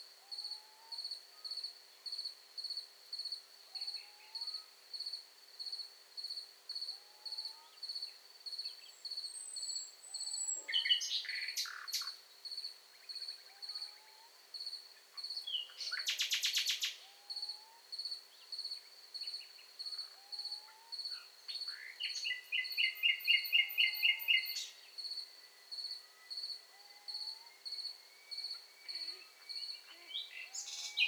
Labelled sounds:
Common Nightingale (Luscinia megarhynchos)
- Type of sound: call, song
- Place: Hotel El Horcajo (near Montecorto), Málaga, Andalusia, Spain
- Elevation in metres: 440
- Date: 2023-04-22 05:00